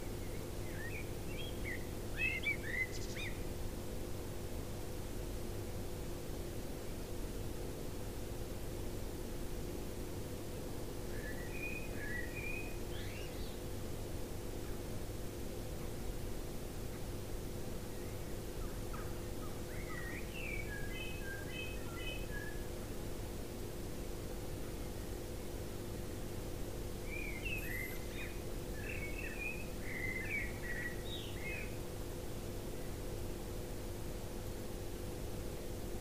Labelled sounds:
Common Blackbird (Turdus merula)
- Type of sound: song
- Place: Roosendaal, Roosendaal, Noord-Brabant, Netherlands
- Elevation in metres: 10
- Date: 2020-04-05 07:06